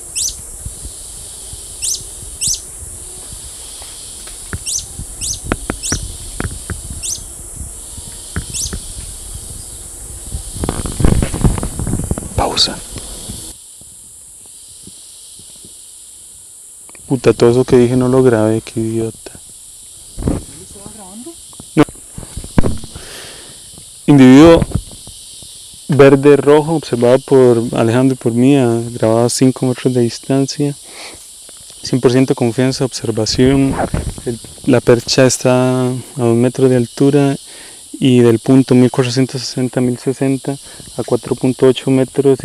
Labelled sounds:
Long-billed Hermit (Phaethornis longirostris)
- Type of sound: song